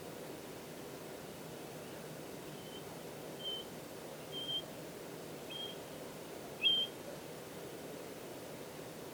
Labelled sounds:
European Golden Plover (Pluvialis apricaria)
- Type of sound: call, flight call, nocturnal flight call
- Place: Great Britain (near Meppershall), Central Bedfordshire, England, United Kingdom
- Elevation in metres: 70
- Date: 2020-12-30 00:36
- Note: Recorder runs all night in garden. The most likely nocmig wader species here at this time of year would be Pluvialis apricaria, but I can't recall ever hearing this type of call before. ID finalised following discussion on various forums